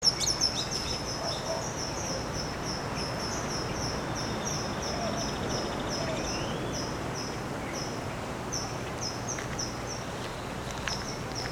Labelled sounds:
Black-headed Tody-Flycatcher (Todirostrum nigriceps)
- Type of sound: duet
- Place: Provincia de Guanacaste, Costa Rica
- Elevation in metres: 10
- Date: 2017-01-17 05:30